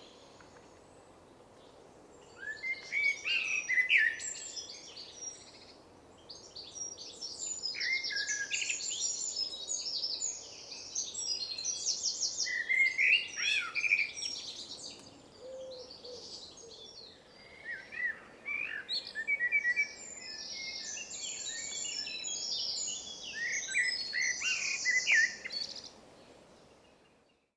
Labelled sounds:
Common Blackbird (Turdus merula)
- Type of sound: song